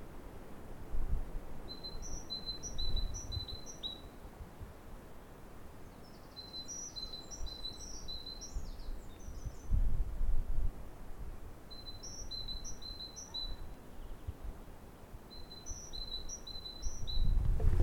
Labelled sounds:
Great Tit (Parus major)
- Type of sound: song